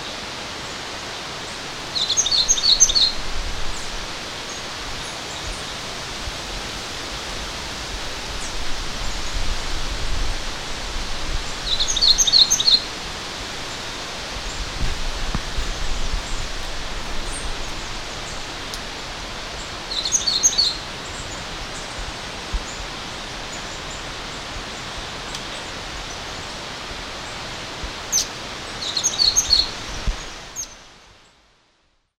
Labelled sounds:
Yellow-thighed Brushfinch (Atlapetes tibialis)
- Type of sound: song
- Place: Hotel Savegre, San Gerardo de Dota, San José, Costa Rica
- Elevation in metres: 2200
- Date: 2018-07-20 06:39